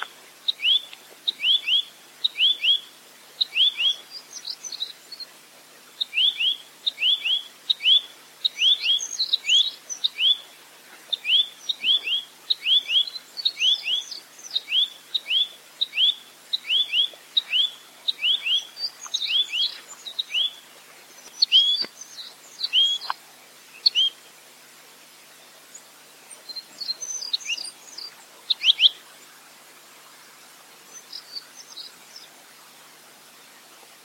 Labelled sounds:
Przevalski's Nuthatch (Sitta przewalskii)
- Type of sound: call